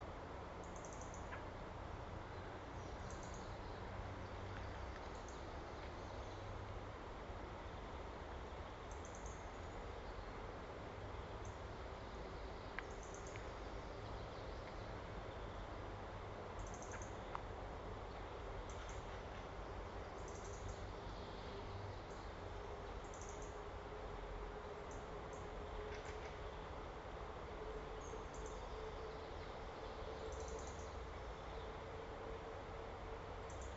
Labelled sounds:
European Robin (Erithacus rubecula)
- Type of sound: alarm call
- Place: Cheboksary, gorod Cheboksary, Chuvashia, Russian Federation
- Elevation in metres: 180
- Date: 2013-06-26 12:30